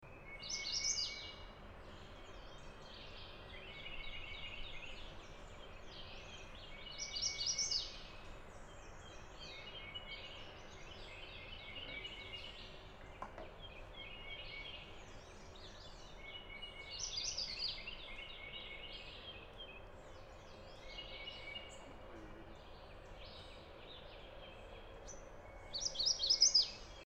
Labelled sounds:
Magnolia Warbler (Setophaga magnolia)
- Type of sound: song
- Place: Oxford, Lafayette County, Mississippi, United States
- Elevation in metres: 160
- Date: 2016-05-08 08:00
- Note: heard singing in dense understory. bird was never seen but continued to sing for several minutes before leaving the area